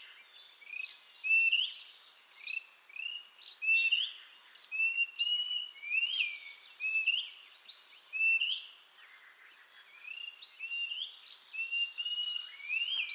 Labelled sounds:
Greater Pewee (Contopus pertinax)
- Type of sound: dawn song